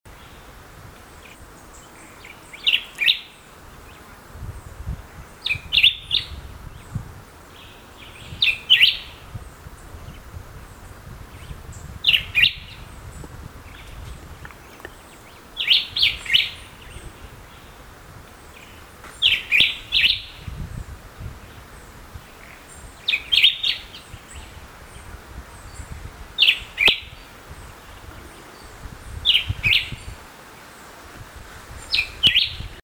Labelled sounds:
Black-whiskered Vireo (Vireo altiloquus)
- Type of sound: song
- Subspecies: altiloquus
- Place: Cumayasa River Canyon, La Caña, San Pedro de Macoris, Dominican Republic
- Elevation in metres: 20
- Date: 2018-03-03 10:00